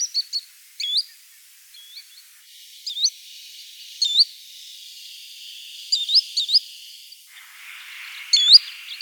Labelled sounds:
Green Sandpiper (Tringa ochropus)
- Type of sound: flight call
- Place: Vauvert, Gard, Occitanie, France
- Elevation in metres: 0
- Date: 2017-03-21 05:00